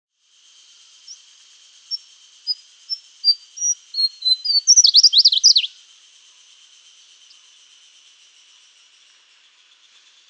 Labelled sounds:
Slaty-bellied Tesia (Tesia olivea)
- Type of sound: song
- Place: Eagle Nest, Bompu camp area, Arrunachal Pradesh, India
- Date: 2018-04-03 09:00